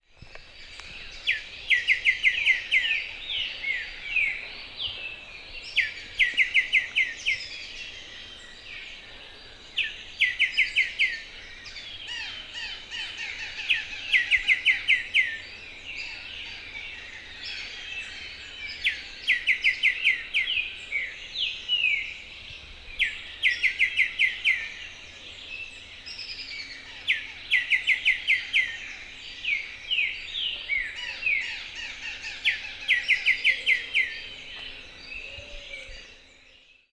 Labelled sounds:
White-winged Becard (Pachyramphus polychopterus)
- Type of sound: song
- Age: adult
- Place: Parque Natural Augusto Rushi, São José dos Campos, SP, Brazil
- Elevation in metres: 750
- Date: 2020-11-23 06:00
- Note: Gravado em floresta secundária avançada com dossel com 20 metros de altura